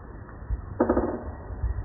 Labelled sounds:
Crimson-crested Woodpecker (Campephilus melanoleucos)
- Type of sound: song
- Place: Cocha Cashu Biological Station, Manu National Park, Peru
- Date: 2001-08-29
- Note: single drum. Habitat: Evergreen lowland forest, Flood plain forest. Ref: CC4B236